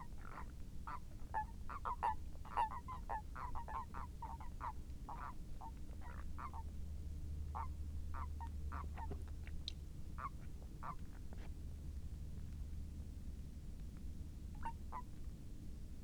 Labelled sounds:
Common Toad (Bufo bufo)
- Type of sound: advertisement call